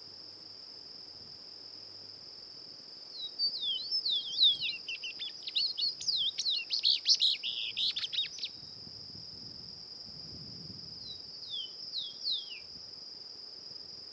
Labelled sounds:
Tropeiro Seedeater (Sporophila beltoni)